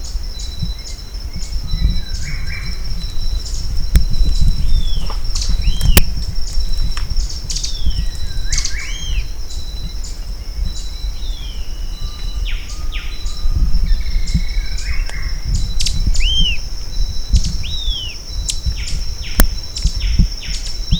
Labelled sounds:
Black-throated Antbird (Myrmophylax atrothorax)